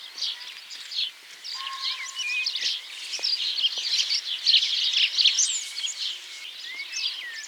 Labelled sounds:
Red-throated Pipit (Anthus cervinus)
- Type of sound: flight call
- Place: Ersa, Haute-Corse, Corsica, France
- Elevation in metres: 0
- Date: 2019-04-15 07:00